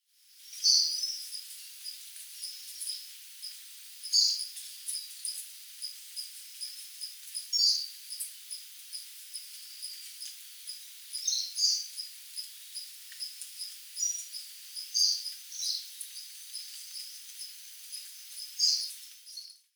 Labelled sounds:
Alström's Warbler (Phylloscopus soror)
- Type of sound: call
- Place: Phou Phanang (SW slope), Vientiane Prefecture, Laos
- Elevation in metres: 300
- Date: 2021-10-24 07:20
- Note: heard calling; on edge of mixed feeding party in forest, at mid-height or close to ground (not seen; ID based on call)